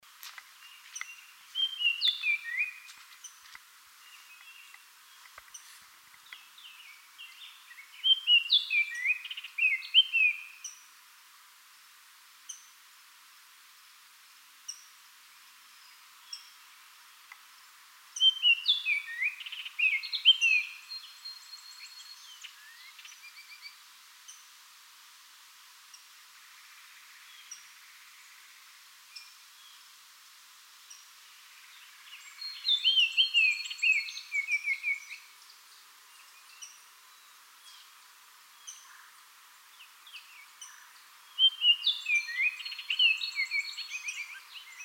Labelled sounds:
Baltimore Oriole (Icterus galbula)
- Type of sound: song
- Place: Paint Creek Trail--Dutton to Silver Bell, Oakland County, Michigan, United States
- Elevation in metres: 240
- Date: 2016-06-09 11:30